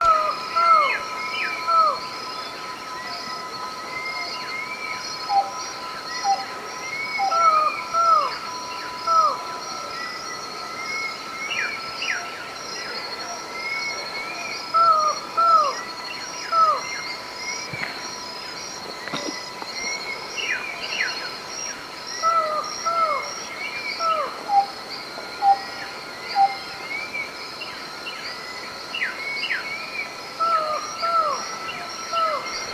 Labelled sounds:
Buckley's Forest Falcon (Micrastur buckleyi)
- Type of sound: song
- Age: adult
- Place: São Félix do Xingu, São Félix do Xingu, Pará, Brazil
- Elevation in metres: 190
- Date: 2021-11-07 05:30